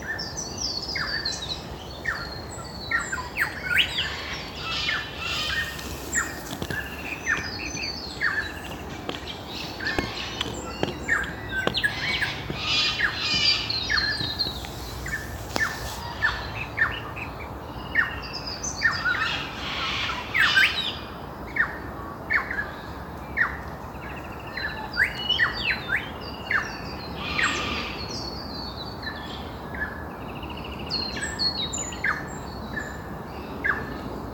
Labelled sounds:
Little Friarbird (Philemon citreogularis)
- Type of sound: call
- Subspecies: citreogularis
- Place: Nudgee Beach, Brisbane City, Queensland, Australia
- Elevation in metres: 0
- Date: 2020-06-24 09:06